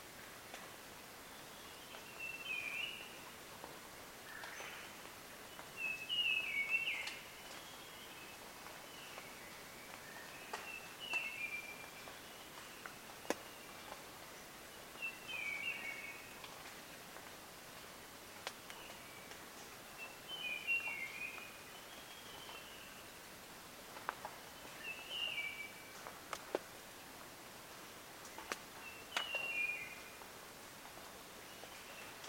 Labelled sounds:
Olive-flanked Ground Robin (Cossypha anomala)
- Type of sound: song